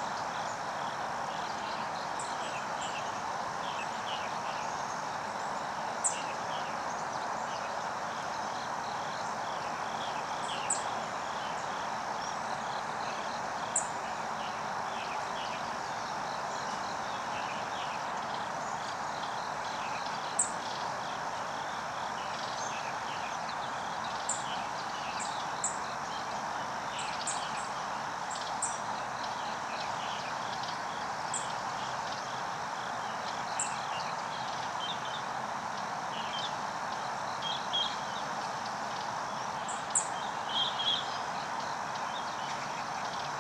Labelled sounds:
Black-faced Bunting (Emberiza spodocephala)
- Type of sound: call